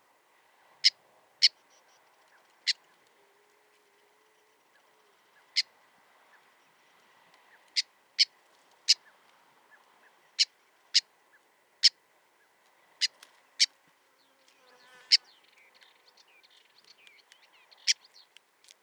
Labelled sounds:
Marmora's Warbler (Curruca sarda)
- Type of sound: call